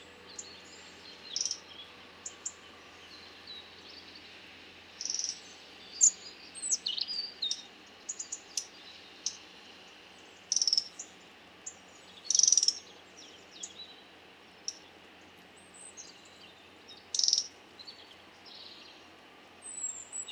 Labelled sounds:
Red-breasted Flycatcher (Ficedula parva)
- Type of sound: call
- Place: Arrondissement de Quimper (near Île-de-Sein), Finistère, Bretagne, France
- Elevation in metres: 10
- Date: 2023-10-08 19:00